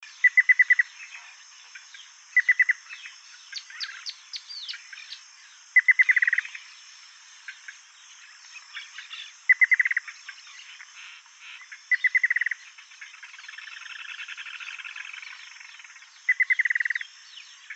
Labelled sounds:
Black-and-white Antbird (Myrmochanes hemileucus)
- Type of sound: song
- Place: R’o Yanayacu area near Muyuna lodge, Loreto, Peru
- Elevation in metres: 90
- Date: 2015-05-27 08:00